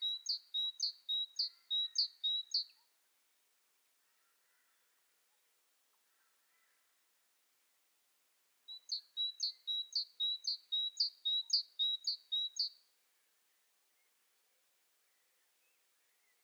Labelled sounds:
Great Tit (Parus major)
- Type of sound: song